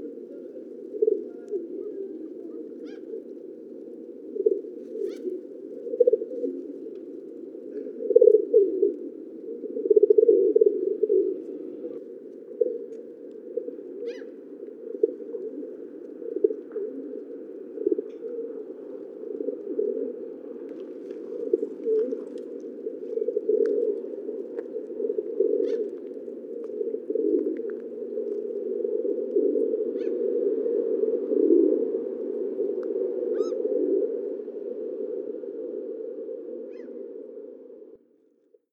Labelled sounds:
Rock Dove (Columba livia)
- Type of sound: song